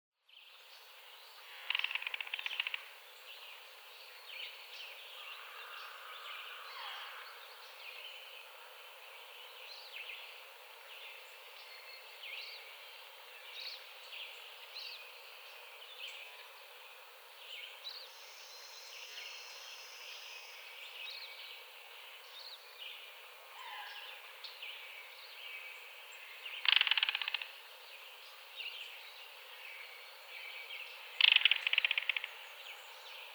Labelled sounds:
Belted Kingfisher (Megaceryle alcyon)
- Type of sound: call
- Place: Road 2182, Nicolet National Forest (north of Argonne), Wisconsin, United States
- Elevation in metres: 500
- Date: 2011-05-25 05:56